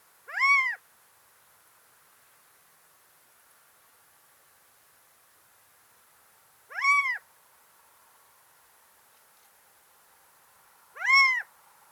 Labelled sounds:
Gambel's Quail (Callipepla gambelii)
- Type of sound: song